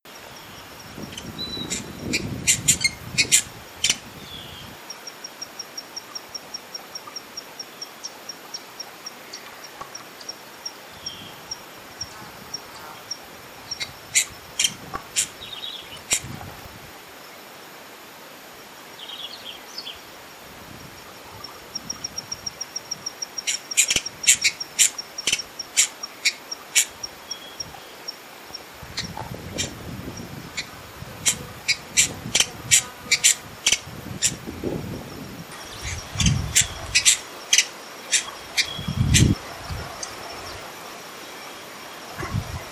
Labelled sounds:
Hyacinth Visorbearer (Augastes scutatus)
- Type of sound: song
- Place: Botumirim, Minas Gerais, Brazil
- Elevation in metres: 950
- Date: 2020-01-14 6:45